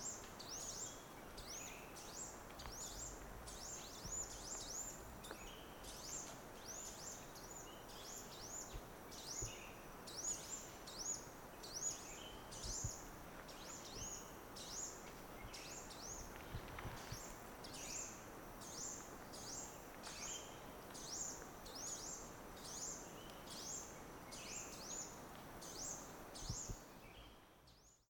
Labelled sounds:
Ruby-cheeked Sunbird (Chalcoparia singalensis)
- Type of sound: call